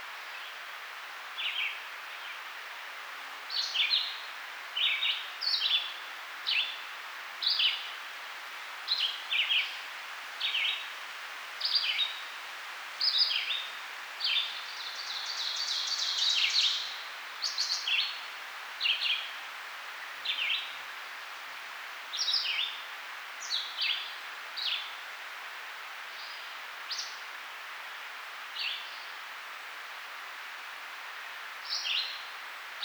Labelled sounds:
Red-eyed Vireo (Vireo olivaceus)
- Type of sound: song